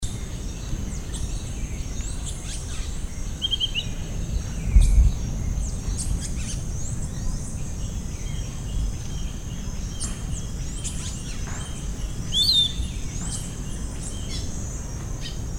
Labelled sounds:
Piratic Flycatcher (Legatus leucophaius)
- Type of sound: call
- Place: Amigos de Osa, Piro, Peninsula de Osa, Puntarenas, Costa Rica
- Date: 2009-06-26